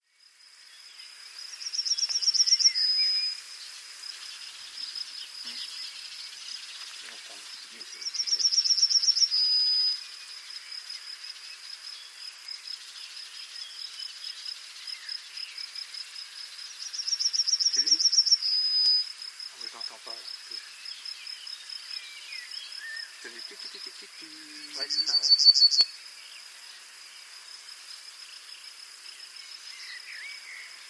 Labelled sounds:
Yellowhammer (Emberiza citrinella)
- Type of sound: song
- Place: Le Sappey, France
- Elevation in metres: 1000
- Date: 2011-06-13 14:50